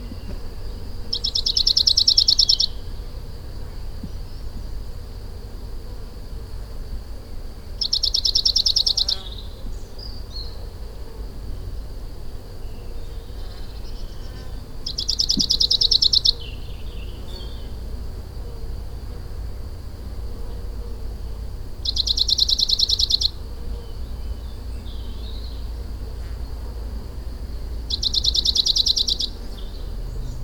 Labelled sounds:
Cirl Bunting (Emberiza cirlus)
- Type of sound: song
- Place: Bonrepos, Hautes-Pyrénées, Occitanie, France
- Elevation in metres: 500
- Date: 2017-04-09 17:30
- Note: TascamDR05 - Parabole Wildtronics - 65 BONREPOS, La Gouteyre. Le 9 avril 2017, 17h24. And ERIRUB, CYACAE